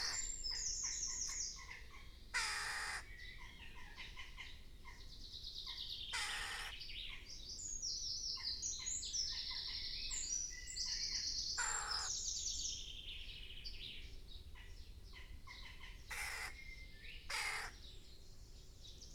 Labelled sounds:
Western Jackdaw (Coloeus monedula)
- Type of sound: call
- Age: juvenile
- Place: Ryedale District (near West Heslerton), North Yorkshire, England, United Kingdom
- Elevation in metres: 160
- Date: 2015-06-10 06:59
- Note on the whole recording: Juvenile jackdaw calls ... not filtered ... parabolic ... background noise